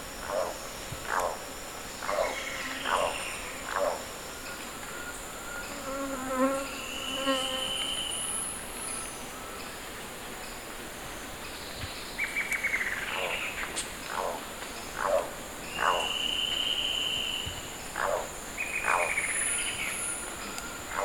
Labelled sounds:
Gould's Toucanet (Selenidera gouldii)
- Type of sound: song